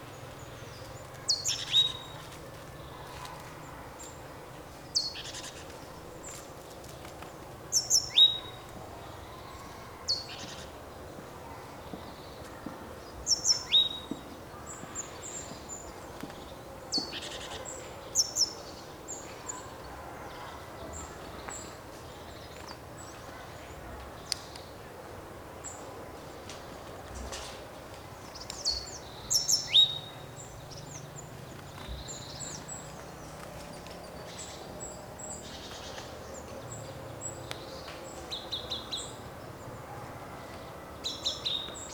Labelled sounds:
Great Tit (Parus major)
- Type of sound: alarm call